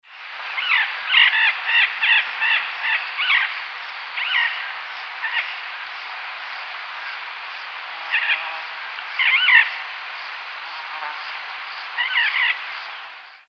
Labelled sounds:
Blue-winged Macaw (Primolius maracana)
- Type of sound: song
- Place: Reserva Arroyo Blanco-Las Ninas, Amambay, Paraguay
- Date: 2000-10-26